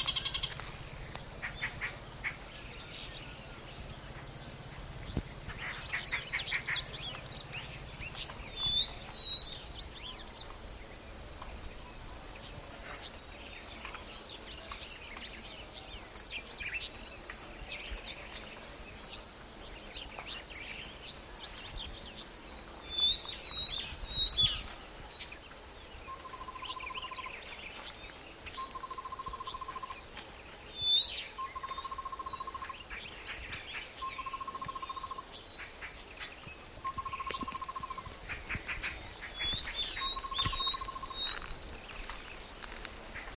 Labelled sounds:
Eastern Black-headed Batis (Batis minor)
- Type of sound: song